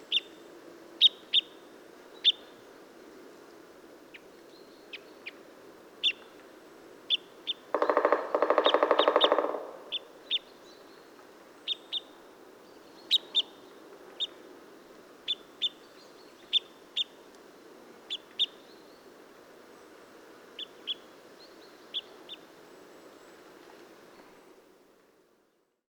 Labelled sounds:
Parrot Crossbill (Loxia pytyopsittacus)
- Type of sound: call